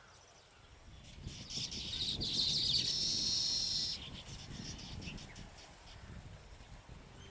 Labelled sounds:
Baya Weaver (Ploceus philippinus)
- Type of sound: call, song
- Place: Anoor, Kanchipuram, Tamil Nadu, India
- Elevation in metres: 30
- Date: 2017-09-18 08:30
- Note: A huge flock of birds were seen on a palmyrah tree, many males actively building nests. Commotions heard when new males flew in from other places